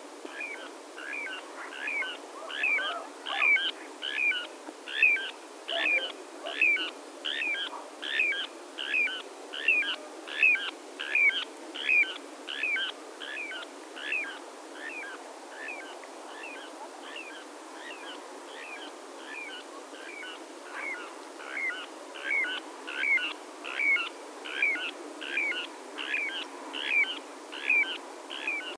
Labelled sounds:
Little Ringed Plover (Charadrius dubius)
- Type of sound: flight call